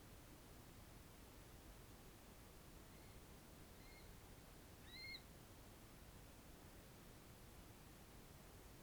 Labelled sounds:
Little Grebe (Tachybaptus ruficollis)
- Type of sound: nocturnal flight call
- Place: Great Britain (near Over), Cambridgeshire, England, United Kingdom
- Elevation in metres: 10
- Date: 2021-04-13 01:04
- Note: Unknown flight call - sounds wader-like to me. Thoughts welcome